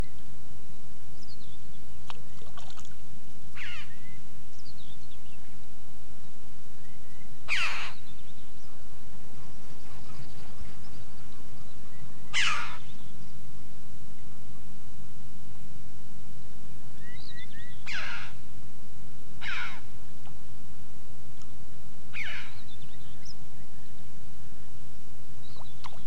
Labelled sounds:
Red-billed Chough (Pyrrhocorax pyrrhocorax)
- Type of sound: flight call
- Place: Derrynafinnia, County Cork, Ireland
- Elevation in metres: 0
- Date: 2021-07-15 07:00